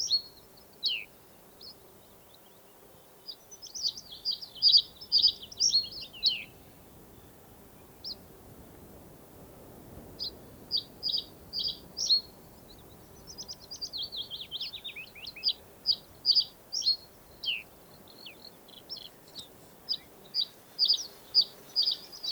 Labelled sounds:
Common Reed Bunting (Emberiza schoeniclus)
- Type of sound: song